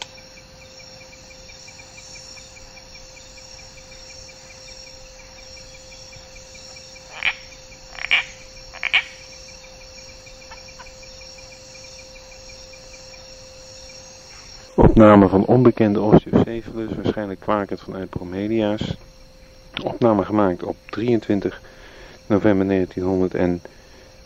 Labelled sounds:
Osteocephalus oophagus